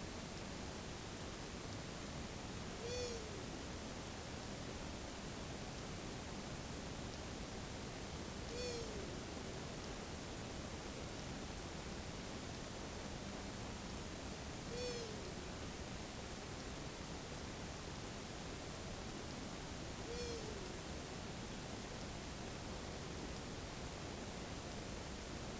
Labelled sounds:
Long-eared Owl (Asio otus)
- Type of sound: song